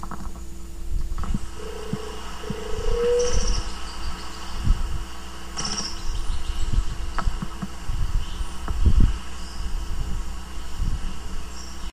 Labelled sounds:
Azuero Dove (Leptotila battyi)
- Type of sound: call
- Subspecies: battyi
- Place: Cerro Torre Trail, Coiba Island, Coiba National Park, Veraguas, Panama
- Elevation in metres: 400
- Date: 2009-02-01
- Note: Probable aggressive call in interaction between three birds